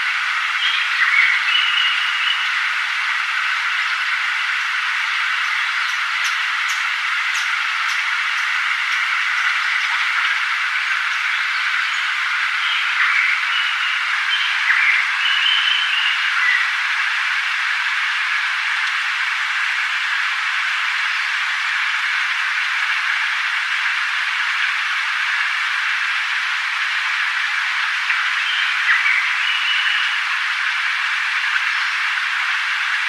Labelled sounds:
Blue Mockingbird (Melanotis caerulescens)
- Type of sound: song
- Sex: male
- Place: Arroyo Hondo, Km 260 on Carretera 16 west of Yécora, Sonora, Mexico
- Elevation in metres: 1700
- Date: 2015-08-15 07:30
- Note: Berylline Hummingbird recording XC292305 clipped from this recording. Amplification, low and high pass filters used in Audacity